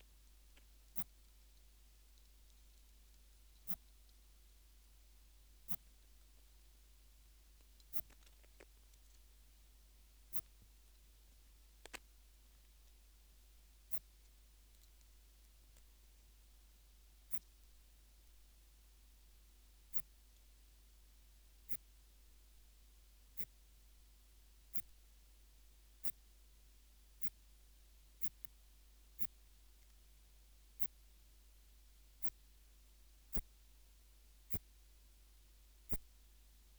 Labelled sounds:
Sickle-bearing Bush-cricket (Phaneroptera falcata)